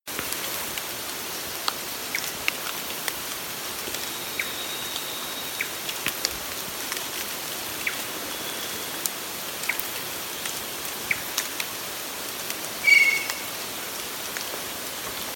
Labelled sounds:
Varied Thrush (Ixoreus naevius)
- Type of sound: call
- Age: adult
- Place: Tidewater, Lincoln County, Oregon, United States
- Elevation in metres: 380
- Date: 2022-06-19 14:00
- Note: In wilderness area, nice mature mixed hemlock forest. Perched ~15m above ground